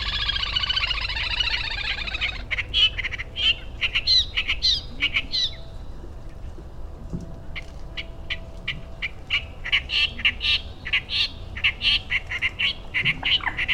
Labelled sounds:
Clamorous Reed Warbler (Acrocephalus stentoreus)
- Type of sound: song